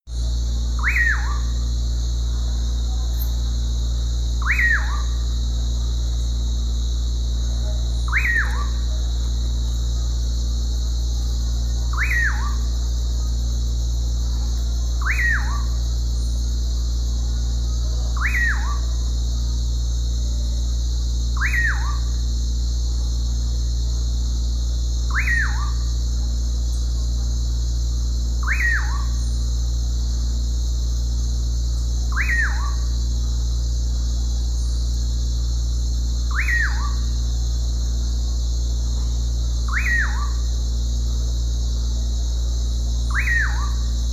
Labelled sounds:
Pauraque (Nyctidromus albicollis)
- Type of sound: call
- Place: Cristalino Jungle Lodge, MT, Brazil
- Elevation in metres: 260
- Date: 2017-08-03 19:00